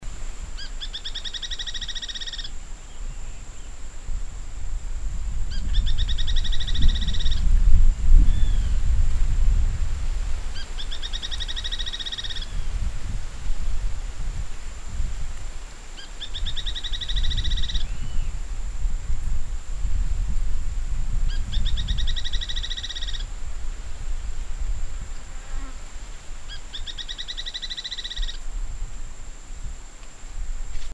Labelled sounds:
Cinereous-breasted Spinetail (Synallaxis hypospodia)
- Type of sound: song
- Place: Estrada, Pau D'Arco, Tocantins, Brazil
- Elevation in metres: 240
- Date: 2013-01-31 14:00